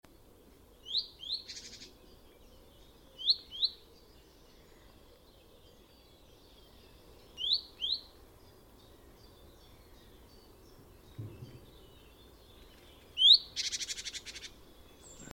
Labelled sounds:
Great Tit (Parus major)
- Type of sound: call
- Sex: male
- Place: Bernissart, Hainaut, Wallonie, Belgium
- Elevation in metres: 10
- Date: 2021-06-28 10:00
- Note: Calling in a tree. Telinga Pro 5 + Mixpre 3, HP Filter 400 Hz, -6 dB